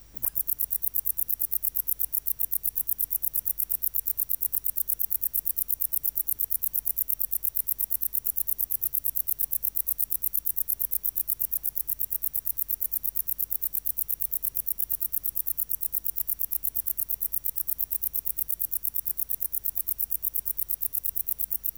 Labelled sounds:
Wartbiter (Decticus verrucivorus)
- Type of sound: calling song
- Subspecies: verrucivorus
- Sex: male
- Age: adult
- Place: Lazio, Mt. Terminillio near Rieti, Italy
- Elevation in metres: 1800
- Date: 1996-09-13
- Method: studio recording
- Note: Filename: deve9605_125.wav; light: position-detection lamp; tape no.: RKG96-3; Fluegelbewegung